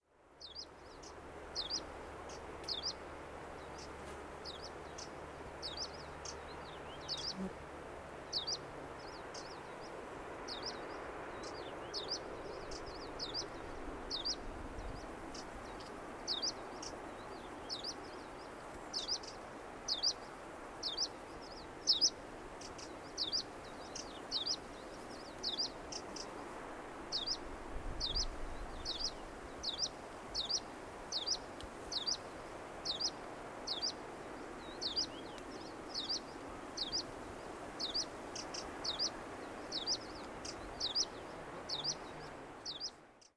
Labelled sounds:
Hume's Leaf Warbler (Phylloscopus humei)
- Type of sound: call
- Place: Almaty, Karasay District, Almaty Province, Kazakhstan
- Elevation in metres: 2500
- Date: 2017-06-26 15:30
- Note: Two seen, very closely in scrub on bank above Big Almaty Lake. Apparent pair, food collecting in willows and calling incessantly